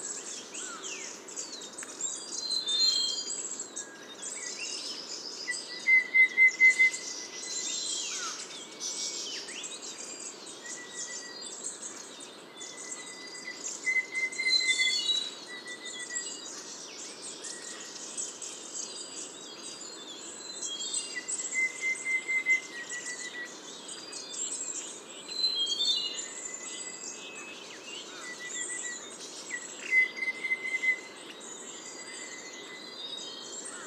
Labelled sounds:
Rufous-capped Babbler (Cyanoderma ruficeps)
- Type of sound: song